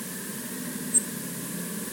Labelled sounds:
Brewer's Sparrow (Spizella breweri)
- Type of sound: flight call
- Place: Albuquerque, Bernalillo County, New Mexico, United States
- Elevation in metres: 1500
- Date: 2020-04-26 02:00
- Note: Night migrant